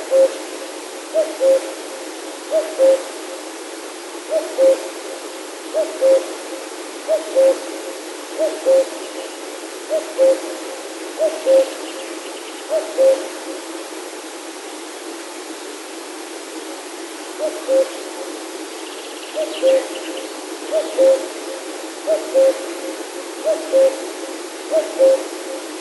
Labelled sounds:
Common Cuckoo (Cuculus canorus)
- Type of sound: song